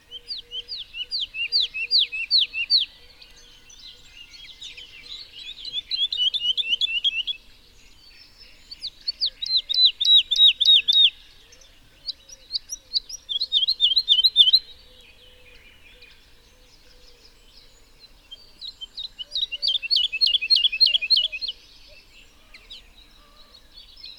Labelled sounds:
Woodlark (Lullula arborea)
- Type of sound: song